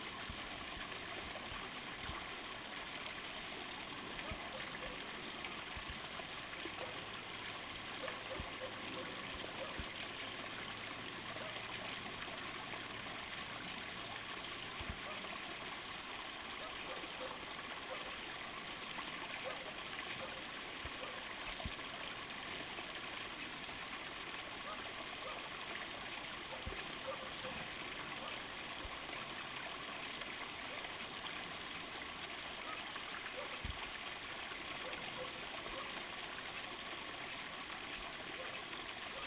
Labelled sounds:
Dunnock (Prunella modularis)
- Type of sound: call